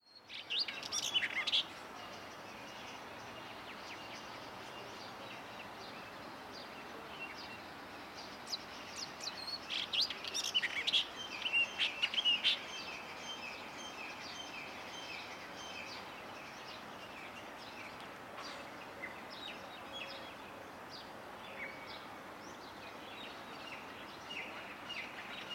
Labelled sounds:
Upcher's Warbler (Hippolais languida)
- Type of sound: song
- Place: Mushreef Palace Gardens, United Arab Emirates
- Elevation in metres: 10
- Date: 2019-05-07 08:00
- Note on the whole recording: Natural song, given intermittently, from a migrant foraging in a low tree on edge of open area. Long pauses between bursts of song left in so gaps natural. High pass filter at 1000Hz / 6db applied to reduce traffic hum. Same individual as featured in XC472376